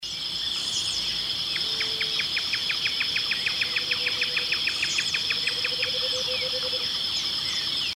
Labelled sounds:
Maranon Crescentchest (Melanopareia maranonica)
- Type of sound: call, song
- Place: Zamora-Chinchipe: SE Zumba: turnoff to Chito on La Chonta - El Chorro road, Ecuador
- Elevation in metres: 1150
- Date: 2004-02-12 07:30
- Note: Edge of dry forest